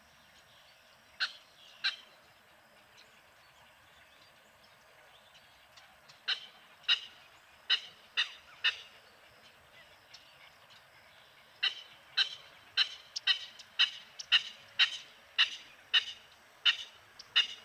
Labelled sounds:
King Rail (Rallus elegans)
- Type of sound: call